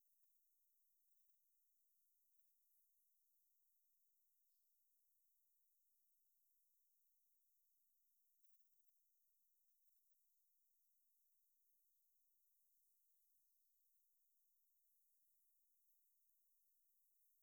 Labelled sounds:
Mercantour Alpine Bush-cricket (Anonconotus mercantouri)
- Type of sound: searching song